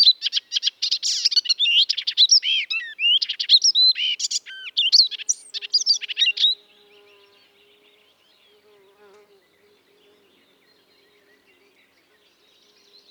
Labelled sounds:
Icterine Warbler (Hippolais icterina)
- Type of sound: song